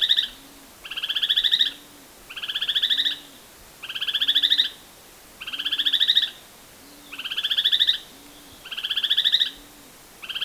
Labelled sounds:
Perija Tapaculo (Scytalopus perijanus)
- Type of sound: song